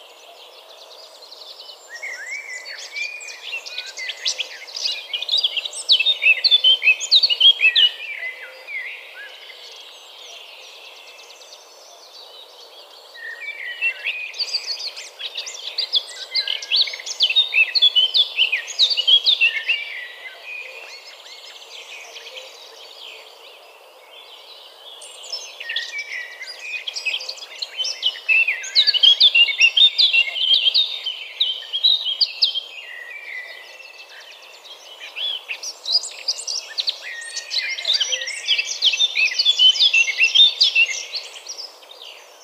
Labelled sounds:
Eurasian Blackcap (Sylvia atricapilla)
- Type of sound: song